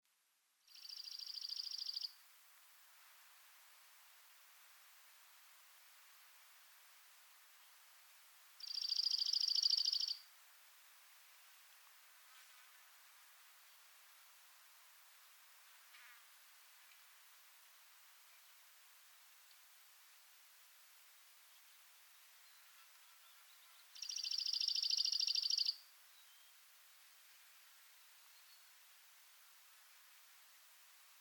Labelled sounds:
Dark-eyed Junco (Junco hyemalis)
- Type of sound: song
- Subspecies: townsendi
- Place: Observatorio area, Sierra San Pedro Martir, Baja California, Mexico
- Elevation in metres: 2500
- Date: 2001-06-16 12:25
- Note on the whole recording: 2nd recording of this individual, giving more regular song now